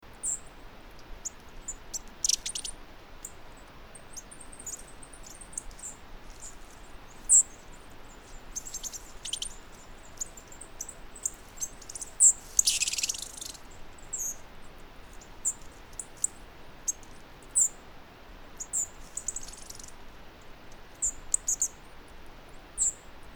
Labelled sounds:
Parodi's Hemispingus (Kleinothraupis parodii)
- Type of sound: call
- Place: Carrizales, Abra Malaga Area, Cusco, Peru
- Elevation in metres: 3500
- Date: 2011-03-24 08:00